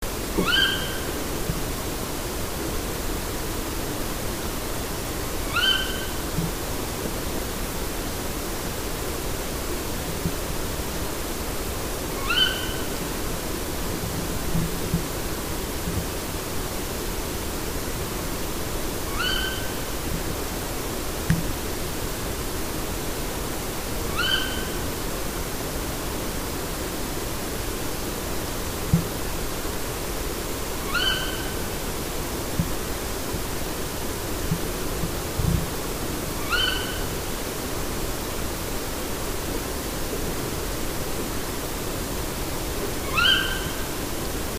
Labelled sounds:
Tawny Owl (Strix aluco)
- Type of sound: call
- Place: Aarberg BE, Switzerland
- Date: 2007-02-22